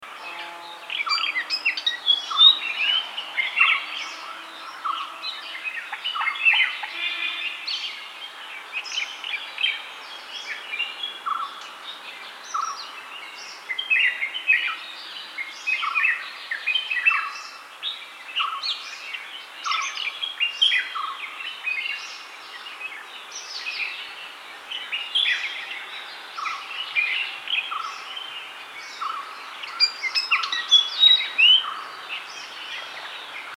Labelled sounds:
White-spotted Fantail (Rhipidura albogularis)
- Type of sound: song
- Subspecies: albogularis
- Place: Doddabatta area, Ooty, Nilgiris, Tamil Nadu, India
- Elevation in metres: 2600
- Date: 2016-02-07 07:20